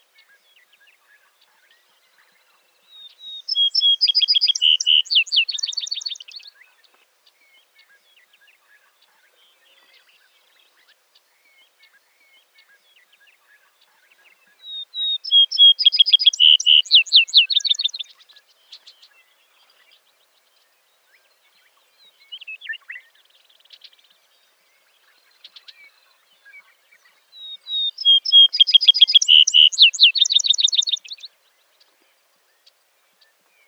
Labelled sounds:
Vesper Sparrow (Pooecetes gramineus)
- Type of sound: song